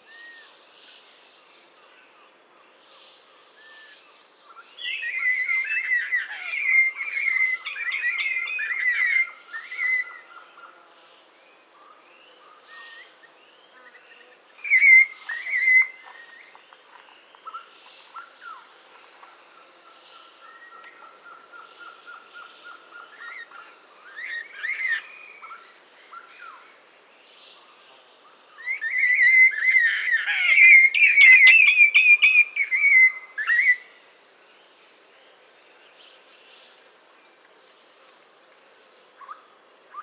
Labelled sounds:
Blue-bellied Parrot (Triclaria malachitacea)